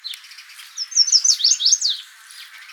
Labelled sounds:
Chestnut-sided Warbler (Setophaga pensylvanica)
- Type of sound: song
- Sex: male
- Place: New York, New York County, New York, United States
- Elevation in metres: 20
- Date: 2016-04-28 11:30